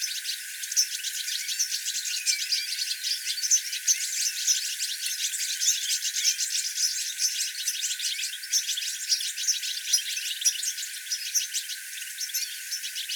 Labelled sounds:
European Goldfinch (Carduelis carduelis)
- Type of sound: call